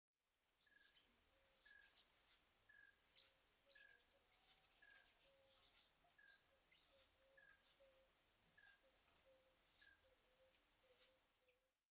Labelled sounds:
Yellow-fronted Tinkerbird (Pogoniulus chrysoconus)
- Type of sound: song
- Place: Brufut, Kombo North/St Marie, Brikama, Gambia
- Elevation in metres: 10
- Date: 2023-11-18 14:00